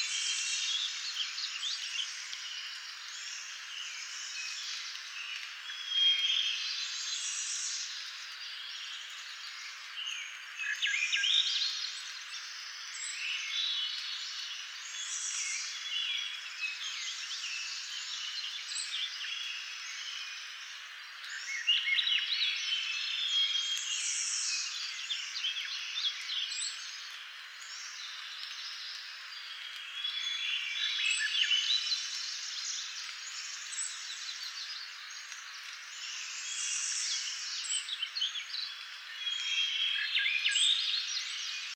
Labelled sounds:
Swainson's Thrush (Catharus ustulatus)